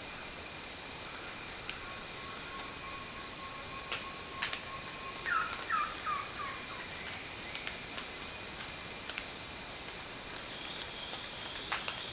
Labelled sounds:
Cinnamon-rumped Trogon (Harpactes orrhophaeus)
- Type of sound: song